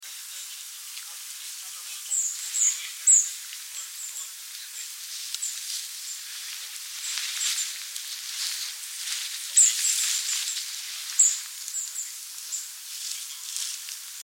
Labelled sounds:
Olive-backed Pipit (Anthus hodgsoni)
- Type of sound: call
- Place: bos achter dorp, Vlieland, Netherlands
- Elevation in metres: 10
- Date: 2012-10-19 12:00
- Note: Group of 3 birds. Both the well known calls and short contact calls in this recording